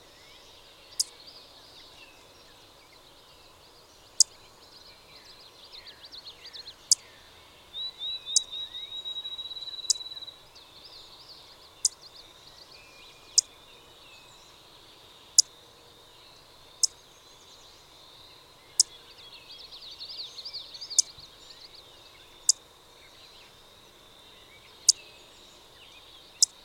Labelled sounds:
Field Sparrow (Spizella pusilla)
- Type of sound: call